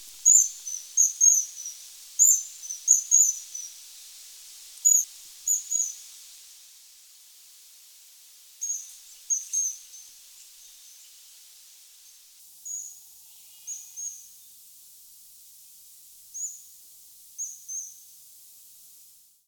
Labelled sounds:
Azure Kingfisher (Ceyx azureus)
- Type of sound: call
- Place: Royal National Park, New South Wales, Australia
- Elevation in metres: 40
- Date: 2017-06-03 11:00
- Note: Two birds. Birds move between calls